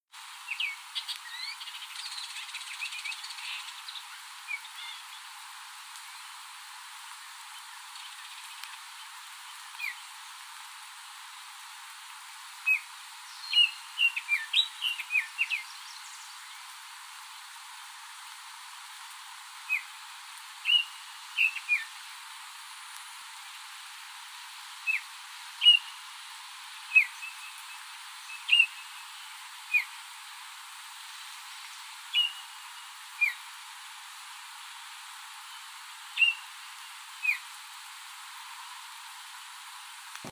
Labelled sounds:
Baltimore Oriole (Icterus galbula)
- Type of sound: call, song
- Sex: male
- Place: Dover, Kent County, Delaware, United States
- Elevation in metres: 10
- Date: 2016-05-06 09:00
- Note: Filtered noise from rain and nearby flooded river